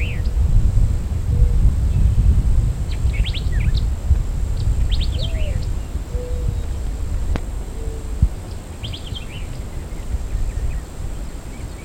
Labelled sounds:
White-eyed Vireo (Vireo griseus)
- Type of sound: song